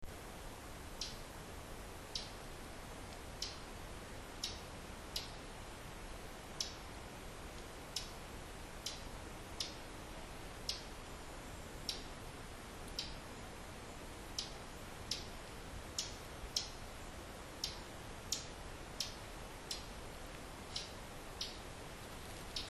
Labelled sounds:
Ovenbird (Seiurus aurocapilla)
- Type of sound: Call
- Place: Alaska Hwy west of Fort Nelson, British Columbia, Canada
- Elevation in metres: 450
- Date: 2010-07-07 19:40